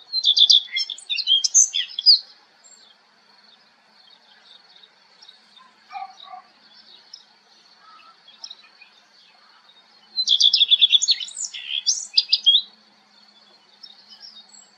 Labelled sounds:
Common Redstart (Phoenicurus phoenicurus)